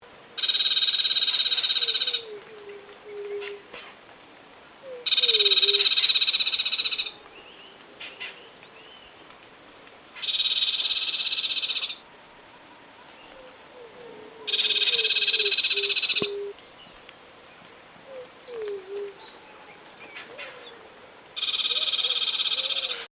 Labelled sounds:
Cozumel Vireo (Vireo bairdi)
- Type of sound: alarm call
- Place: San Miguel, Quintana Roo, Mexico
- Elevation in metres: 10
- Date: 2014-02-06 07:00